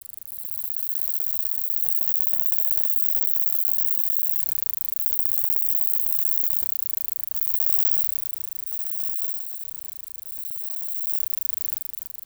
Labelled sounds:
Eurasian meadow katydid (Conocephalus dorsalis)
- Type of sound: calling song
- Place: Elmpter Bruch, Germany
- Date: 1993-09-11